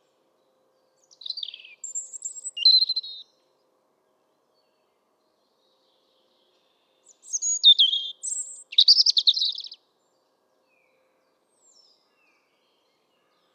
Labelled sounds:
European Robin (Erithacus rubecula)
- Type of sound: song